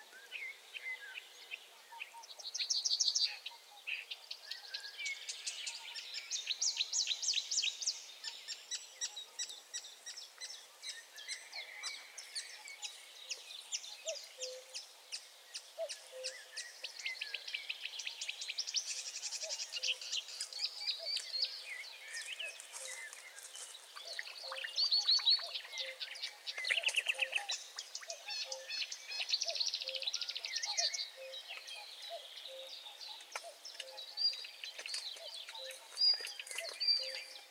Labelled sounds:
Yellowhammer (Emberiza citrinella)